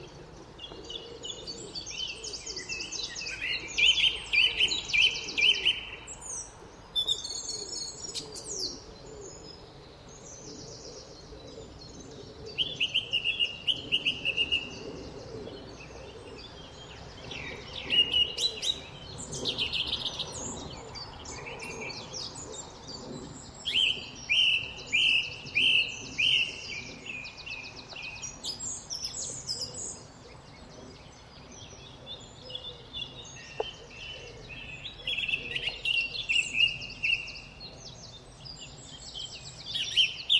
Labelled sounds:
Song Thrush (Turdus philomelos)
- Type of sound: song